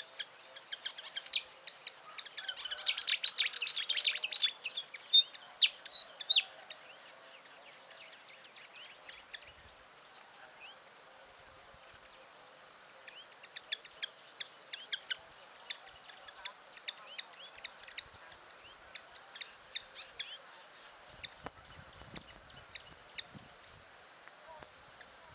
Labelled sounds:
Malaysian Pied Fantail (Rhipidura javanica)
- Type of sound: song